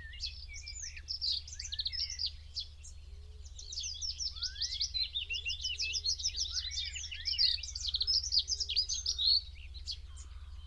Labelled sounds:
Willow Warbler (Phylloscopus trochilus)